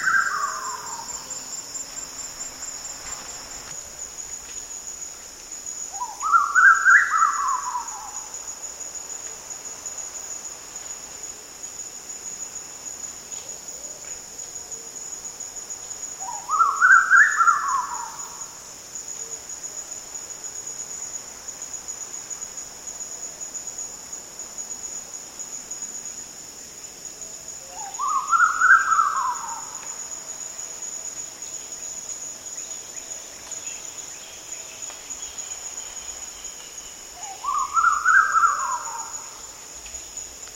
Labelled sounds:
Black-billed Koel (Eudynamys melanorhynchus)
- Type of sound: song